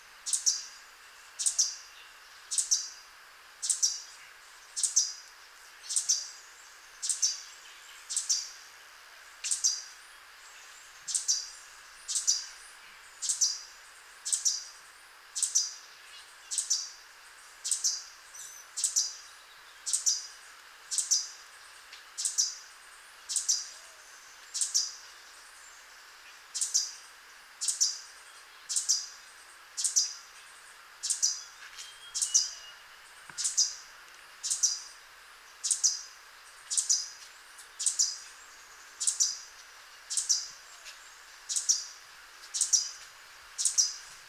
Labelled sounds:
Lesser Violetear (Colibri cyanotus)
- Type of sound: song
- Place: Paz de las Aves, Pichincha, Ecuador
- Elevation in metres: 1800
- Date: 2019-08-30 07:30